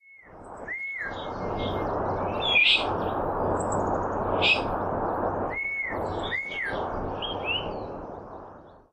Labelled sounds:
Golden Pheasant (Chrysolophus pictus)
- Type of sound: call
- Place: Wolong, Sichuan, China
- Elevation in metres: 2000
- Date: 2011-06-08 07:30